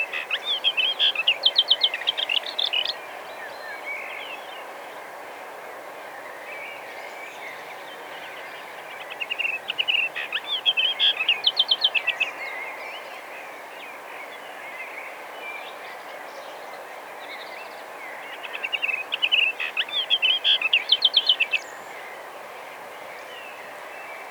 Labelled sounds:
Booted Warbler (Iduna caligata)
- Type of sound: song